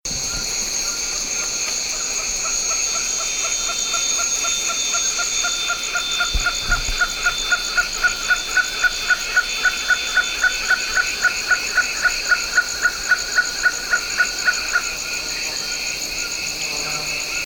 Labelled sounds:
Grey-headed Kite (Leptodon cayanensis)
- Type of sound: call, song
- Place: Sena, Madre De Dios, Departamento de Pando, Bolivia
- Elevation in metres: 200
- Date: 2019-09-03 10:17